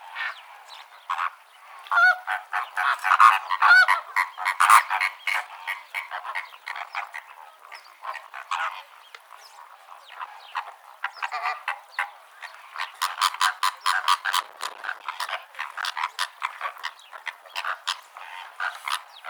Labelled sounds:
Greater Flamingo (Phoenicopterus roseus)